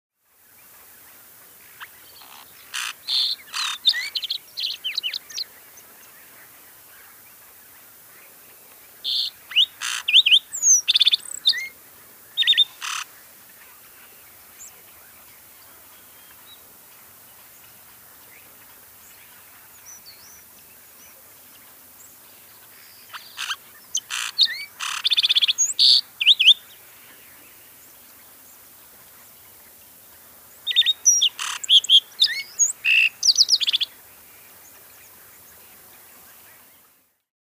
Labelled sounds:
Lark Sparrow (Chondestes grammacus)
- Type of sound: song
- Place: Panoche Rd, (near Paicines), San Benito County, California, United States
- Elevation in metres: 280
- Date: 2017-01-25 11:23